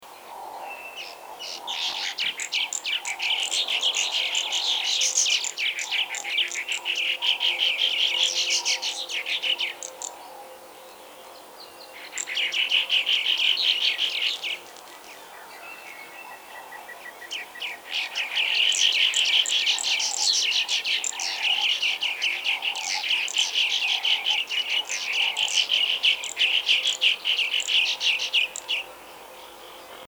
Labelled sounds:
Green-capped Eremomela (Eremomela scotops)
- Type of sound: song
- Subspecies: scotops
- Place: Asante Africa Camp, Kilosa, Mikumi NP edge, Morogoro Region, Tanzania
- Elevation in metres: 550
- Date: 2017-10-11 09:25